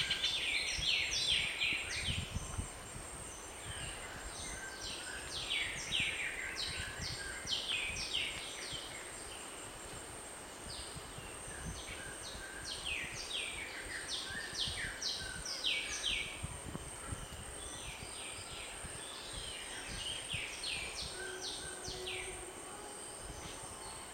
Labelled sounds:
Dohrn's Warbler (Sylvia dohrni)
- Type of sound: song